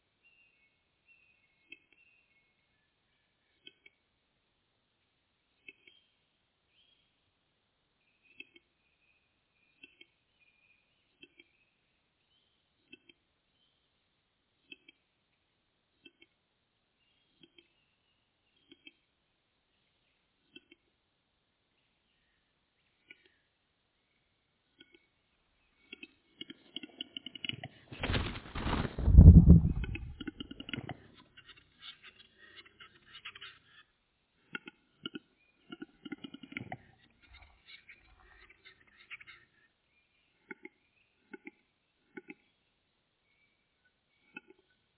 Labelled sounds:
Western Capercaillie (Tetrao urogallus)
- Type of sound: song